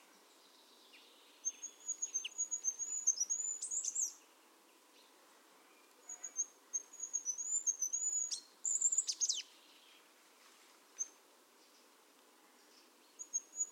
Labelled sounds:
Goldcrest (Regulus regulus)
- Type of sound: song